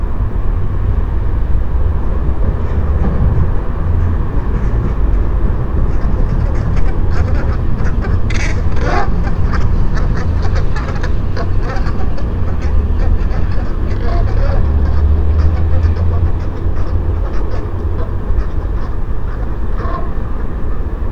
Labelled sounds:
Brant Goose (Branta bernicla)
- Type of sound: flight call, nocturnal flight call
- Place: Feuguerolles-Bully (Feuguerolles bourg), Calvados, Normandie, France
- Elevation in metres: 60
- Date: 2023-11-13 18:34